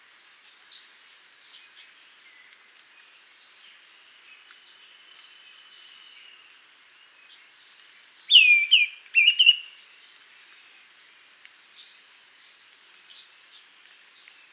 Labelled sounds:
Greenish Schiffornis (Schiffornis virescens)
- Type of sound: song